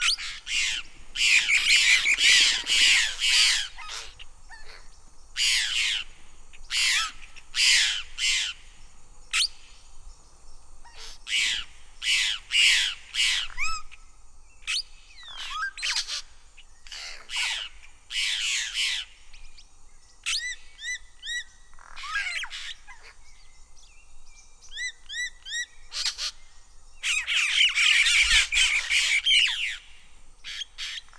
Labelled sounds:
Yellow-rumped Cacique (Cacicus cela)